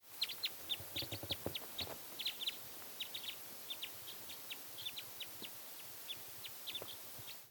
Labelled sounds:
Parrot Crossbill (Loxia pytyopsittacus)
- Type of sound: flight call
- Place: Viksøy, Øygarden kommune, Vestland, Norway
- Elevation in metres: 20
- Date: 2022-10-13 11:30